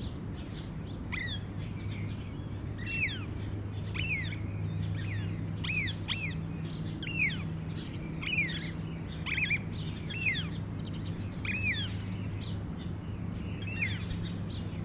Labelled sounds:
Grey Hypocolius (Hypocolius ampelinus)
- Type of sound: call